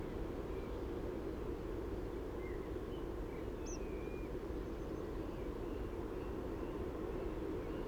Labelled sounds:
Tree Pipit (Anthus trivialis)
- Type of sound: nocturnal flight call
- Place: Blåvand Fuglestation, Denmark
- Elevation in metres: 10
- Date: 2021-05-11 04:21